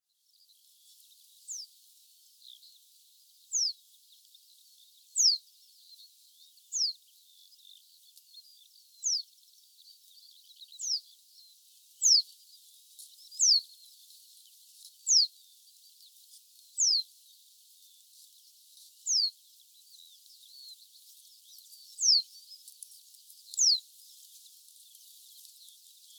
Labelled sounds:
Common Reed Bunting (Emberiza schoeniclus)
- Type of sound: call
- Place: Fieler Moor, Dithmarschen, Schleswig-Holstein, Germany
- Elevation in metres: 0
- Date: 2013-04-16 11:07